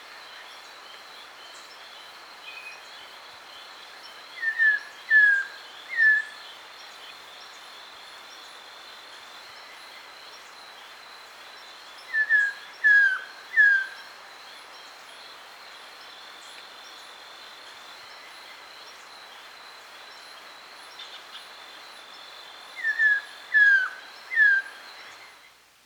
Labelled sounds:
Collared Trogon (Trogon collaris)
- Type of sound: song